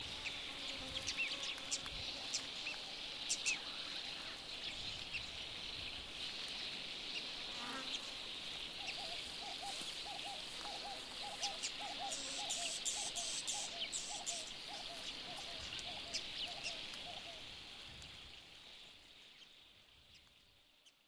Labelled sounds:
Senegal Eremomela (Eremomela pusilla)
- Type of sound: call
- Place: Parc du W, Tillabéri Region, Niger
- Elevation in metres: 200
- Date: 2018-12-11 10:00
- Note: Calls from a family group foraging